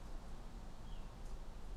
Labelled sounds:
Little Ringed Plover (Charadrius dubius)
- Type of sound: nocturnal flight call
- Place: Fontaine-le-Comte, Vienne, Nouvelle-Aquitaine, France
- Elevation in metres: 140
- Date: 2020-05-01 02:00
- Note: call noticed twice, bird flying recorder:2 x mics EM 172 + Zoom F1